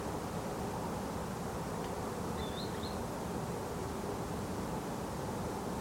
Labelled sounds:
Green Sandpiper (Tringa ochropus)
- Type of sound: flight call, nocturnal flight call
- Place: Reims, Marne, Grand Est, France
- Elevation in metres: 100
- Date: 2020-08-08 00:30